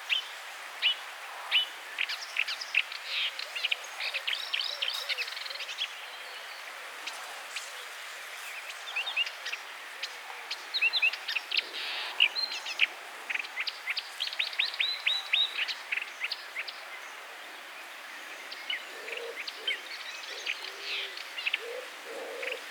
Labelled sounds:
Marsh Warbler (Acrocephalus palustris)
- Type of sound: song